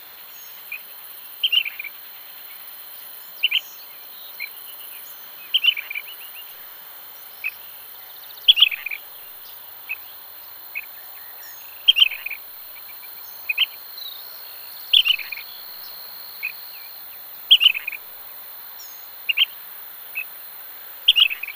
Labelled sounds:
Ash-throated Flycatcher (Myiarchus cinerascens)